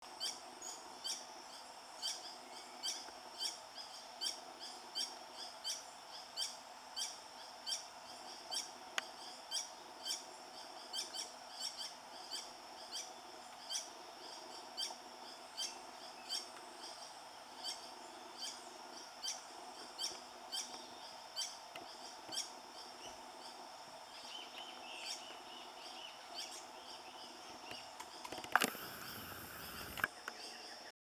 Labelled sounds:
Green Hermit (Phaethornis guy)
- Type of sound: call
- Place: Manizales, Caldas, Colombia
- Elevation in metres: 1400
- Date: 2014-10-16 10:30